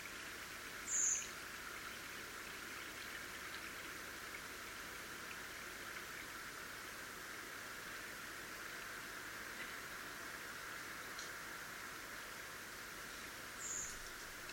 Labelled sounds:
Redwing (Turdus iliacus)
- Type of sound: flight call
- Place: Straumsbukta SNI, Norway
- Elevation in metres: 10
- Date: 2013-09-25 05:00
- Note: Birch / Willow shrubbery Zoom H6 Telinga stereo PIP